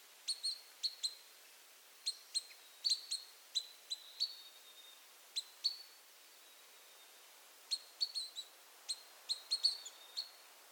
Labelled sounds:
Pygmy Nuthatch (Sitta pygmaea)
- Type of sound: call